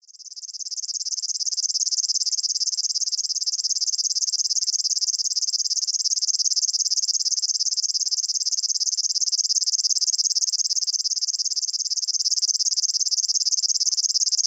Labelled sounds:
River Warbler (Locustella fluviatilis)
- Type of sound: song
- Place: Gammelsträng, Norrbo, Hälsingland, Sweden
- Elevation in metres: 60
- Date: 2022-06-25 23:53